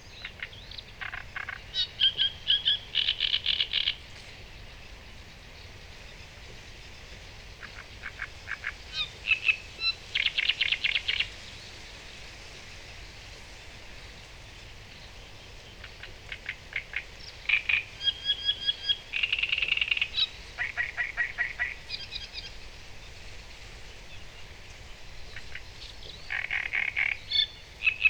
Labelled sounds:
Great Reed Warbler (Acrocephalus arundinaceus)
- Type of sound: song